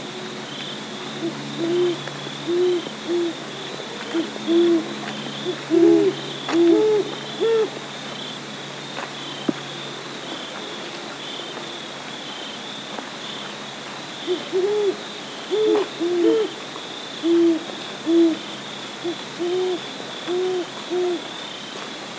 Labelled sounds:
Great Horned Owl (Bubo virginianus)
- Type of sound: song